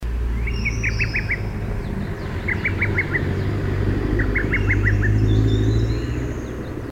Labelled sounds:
Lesser Cuckoo (Cuculus poliocephalus)
- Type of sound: song
- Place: Chamoli, Uttarakhand, India
- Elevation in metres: 3200
- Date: 2013-05-24 06:00